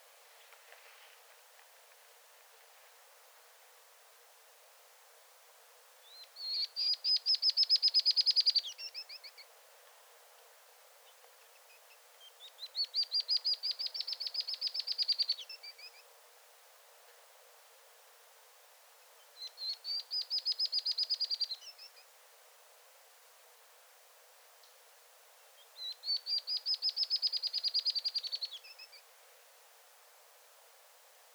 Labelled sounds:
Itatiaia Spinetail (Asthenes moreirae)
- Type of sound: song